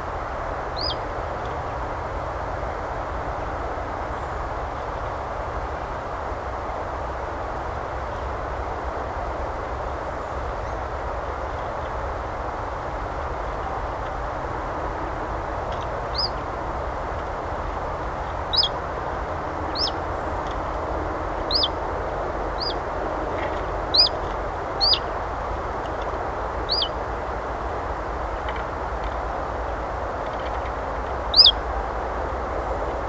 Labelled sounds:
Common Chiffchaff (Phylloscopus collybita)
- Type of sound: call